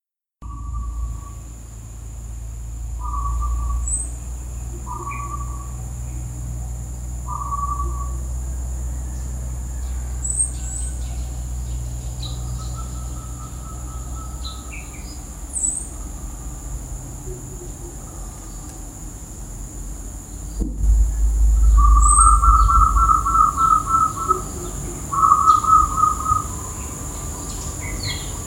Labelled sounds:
Greater Coucal (Centropus sinensis)
- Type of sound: call
- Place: Stapok area of Batu Kawa, Bahagian Kuching, Sarawak, Malaysia
- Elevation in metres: 20
- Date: 2018-11-30 06:56
- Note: A raw recording of this species which was calling from dense undergrowth